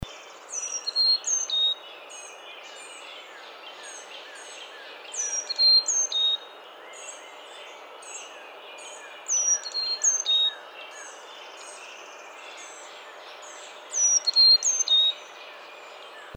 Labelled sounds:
Carolina Chickadee (Poecile carolinensis)
- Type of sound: song
- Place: Oxford, Lafayette County, Mississippi, United States
- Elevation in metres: 160
- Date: 2016-04-01 06:30
- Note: Natural sound. Bird perched 4m above the ground in the outer branches of a small tree. Moving frequently to new perches. 29-acre estate centrally located in Oxford, MS consisting of antebellum home surrounded by lawns and adjacent forest. Privet hedges and small thickets divide the grounds into distinct lawn units. Bordered on all sides by mature oak-hickory forest. Forest edge consists of oak spp, hickory spp, red cedar, mulberry, with understory along the edge dominated by privet (Ligustrum sp.). Grounds around the house include isolated trees and manicured hedges. A path from the end of the parking area leads northward ~1 km through the forest to the northern edge of the property abutting the University of Mississippi campus Edited in Adobe Audition. Butterworth high-pass filter, order 3, cutoff frequency 1kHz Fostex FR-2 digital recorder with Sennheiser microphone and Telinga pro 22" parabolic reflector